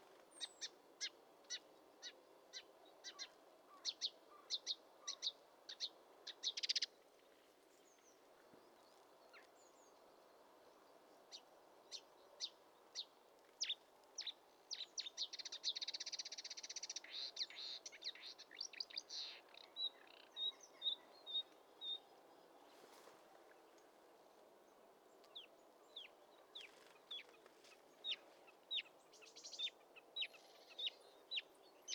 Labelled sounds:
Marsh Warbler (Acrocephalus palustris)
- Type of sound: alarm call